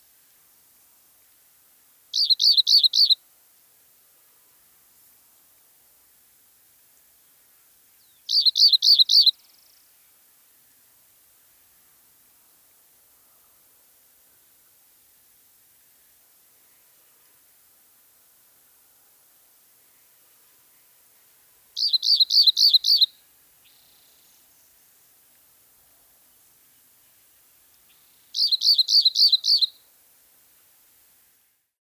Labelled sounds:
Rock Wren (Salpinctes obsoletus)
- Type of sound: song